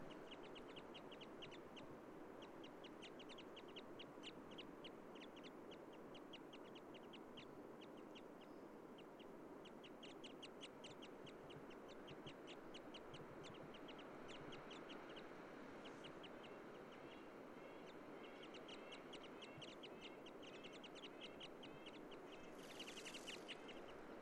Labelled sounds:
Cassia Crossbill (Loxia sinesciuris)
- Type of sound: flight call
- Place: Diamondfield Jack Trailhead, Twin Falls County, Idaho, United States
- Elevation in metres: 2100
- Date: 2009-04-26 08:00
- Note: Type 9, the South Hills Crossbill, a proposed split from L. curvirostra